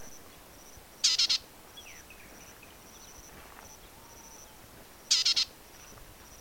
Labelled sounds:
Marshall's Iora (Aegithina nigrolutea)
- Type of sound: call
- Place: Tal, Kutch, Gujarat, India
- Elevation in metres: 100
- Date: 2012-02-18 17:30
- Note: Single bird in tree and flying away, at bottom of rocky hill with acacias at edge of plain